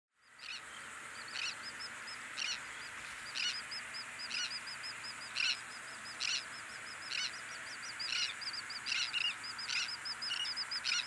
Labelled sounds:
Cabot's Tern (Thalasseus acuflavidus)
- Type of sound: flight call
- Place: Jetty Park, Port Canaveral, Florida, United States
- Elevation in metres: 0
- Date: 2015-09-10 08:58